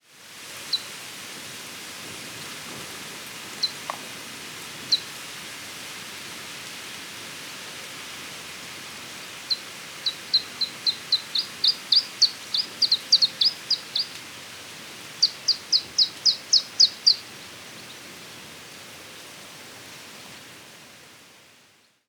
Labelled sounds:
Iberian Chiffchaff (Phylloscopus ibericus)
- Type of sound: song
- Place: Entroncamento da Ribeira da Assêca e Pego do Inferno, Tavira, Faro, Portugal
- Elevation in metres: 10
- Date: 2020-05-26 09:58